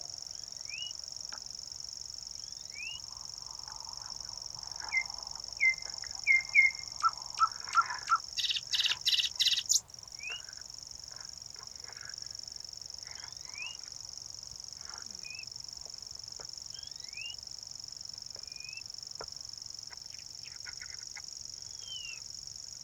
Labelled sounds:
Thrush Nightingale (Luscinia luscinia)
- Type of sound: song